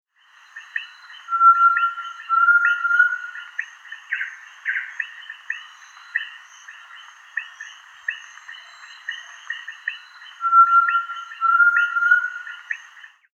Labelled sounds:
Undulated Tinamou (Crypturellus undulatus)
- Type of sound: song
- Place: Muyuna lodge, Loreto, Peru
- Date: 2010-08-03 6:30